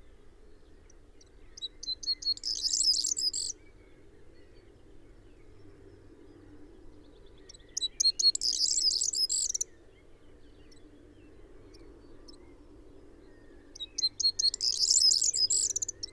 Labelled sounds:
Corn Bunting (Emberiza calandra)
- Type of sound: song